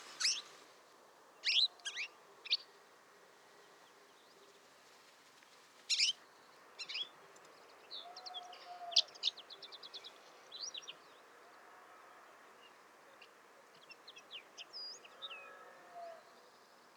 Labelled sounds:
Eurasian Crag Martin (Ptyonoprogne rupestris)
- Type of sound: call, flight call
- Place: Le Reposoir, Haute-Savoie, Auvergne-Rhône-Alpes, France
- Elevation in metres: 1800
- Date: 2020-06-12 08:30